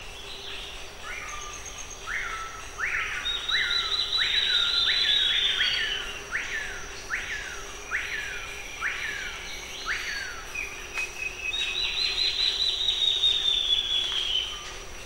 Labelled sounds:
Screaming Piha (Lipaugus vociferans)
- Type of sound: call
- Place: Carajás, Airport area, Pará, Brazil
- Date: 2005-01-22 07:00
- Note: ID certainty 100%. (Archiv. tape 357 side B track 12 seq. A)